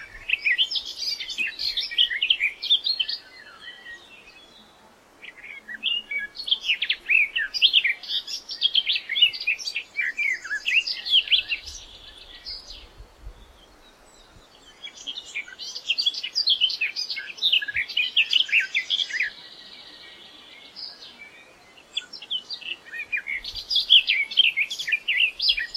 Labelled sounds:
Garden Warbler (Sylvia borin)
- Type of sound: song